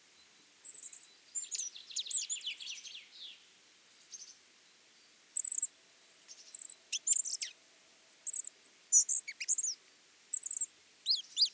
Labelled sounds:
Goldcrest (Regulus regulus)